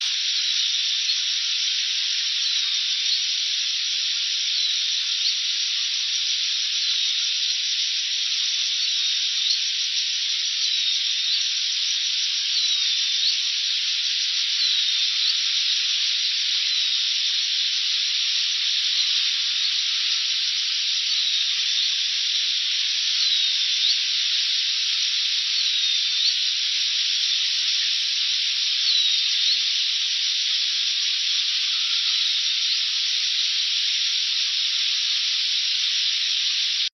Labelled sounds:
Band-winged Nightjar (Systellura longirostris)
- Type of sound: song
- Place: Tijuca - Rio de Janeiro - RJ, Brazil
- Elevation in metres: 40
- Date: 2007-10-19 23:30